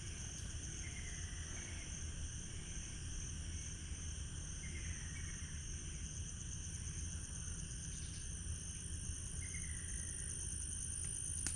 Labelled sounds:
Black-and-white Antbird (Myrmochanes hemileucus)
- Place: Manaus, State of Amazonas, Brazil
- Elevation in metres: 10
- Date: 2020-12-30 06:30